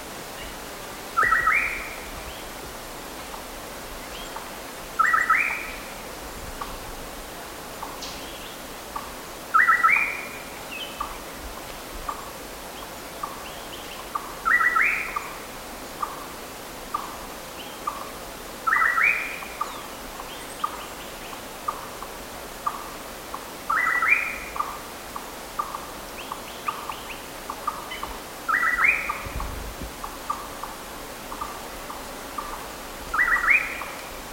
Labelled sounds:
Fülleborn's Boubou (Laniarius fuelleborni)
- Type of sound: call